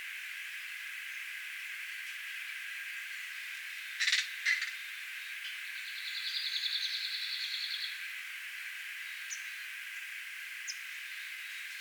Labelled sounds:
Arctic Warbler (Phylloscopus borealis)
- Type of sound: song